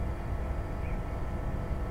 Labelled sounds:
Little Bittern (Ixobrychus minutus)
- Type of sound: nocturnal flight call
- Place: Fléron, Liège, Wallonie, Belgium
- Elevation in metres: 200
- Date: 2022-05-20 01:11